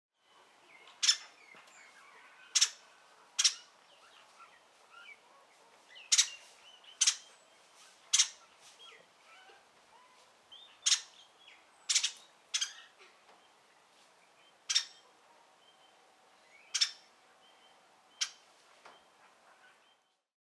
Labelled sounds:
New Holland Honeyeater (Phylidonyris novaehollandiae)
- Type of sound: call
- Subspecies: novaehollandiae
- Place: Goldie, Macedon Ranges Shire, Victoria, Australia
- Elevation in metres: 550
- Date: 2020-04-22 16:00
- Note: Calls while feeding at garden flowers (Lion's Tail Leonotis leonurus)